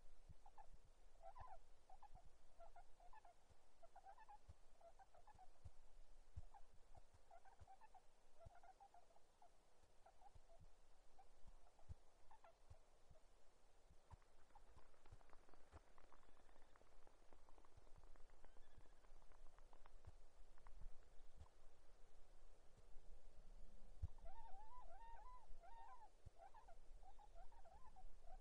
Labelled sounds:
Tundra Swan (Cygnus columbianus)
- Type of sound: call